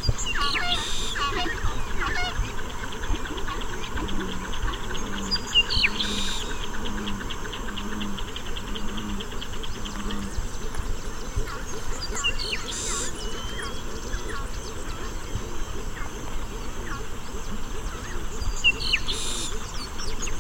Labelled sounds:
Peruvian Meadowlark (Leistes bellicosus)
- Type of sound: song